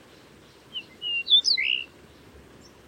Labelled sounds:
Pied Bush Chat (Saxicola caprata)
- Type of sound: song
- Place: Doi Inthanon National Park, Chiang Mai, Thailand
- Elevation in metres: 1600
- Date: 2015-02-23 10:00